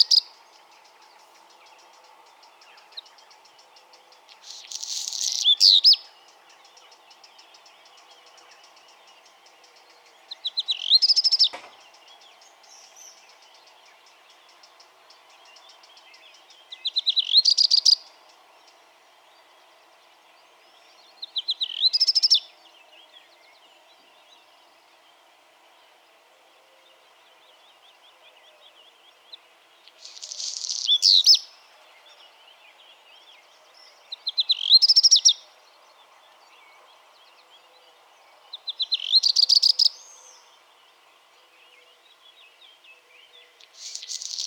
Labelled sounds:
Black Redstart (Phoenicurus ochruros)
- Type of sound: song